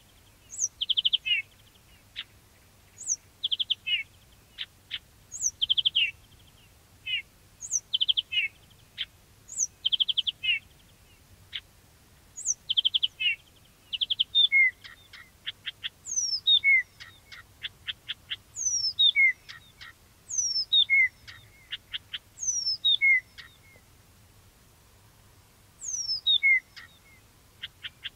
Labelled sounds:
Blyth's Reed Warbler (Acrocephalus dumetorum)